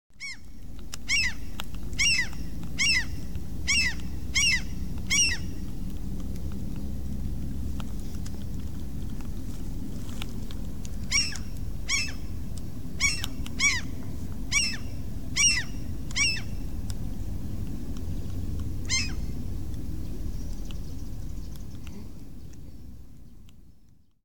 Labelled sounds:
Common Gull (Larus canus)
- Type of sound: call
- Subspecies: canus
- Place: Loviisa keskusta, Uusimaa, Finland
- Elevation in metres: 0
- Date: 2014-07-15 12:34
- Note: Single bird calling